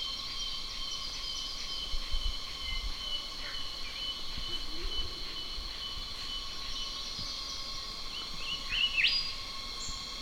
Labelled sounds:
Yellow-throated Whistler (Pachycephala macrorhyncha)
- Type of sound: song